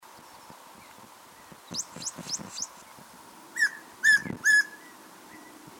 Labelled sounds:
Tit-like Dacnis (Xenodacnis parina)
- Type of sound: call
- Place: Laguna Toreadora, Parque Nacional Cajas, Azuay, Ecuador
- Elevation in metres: 3900
- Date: 2014-12-20 08:30